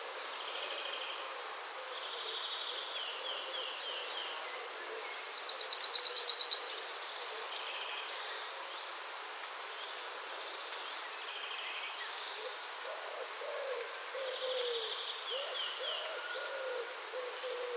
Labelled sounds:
Yellowhammer (Emberiza citrinella)
- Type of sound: song